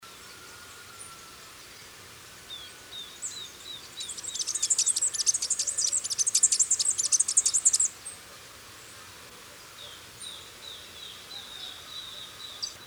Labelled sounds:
Cinereous Conebill (Conirostrum cinereum)
- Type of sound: song
- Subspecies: fraseri
- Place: Pichincha: La Buena Esperanza, Tumbaco, Ecuador
- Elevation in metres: 2300
- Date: 1993-11-27 06:59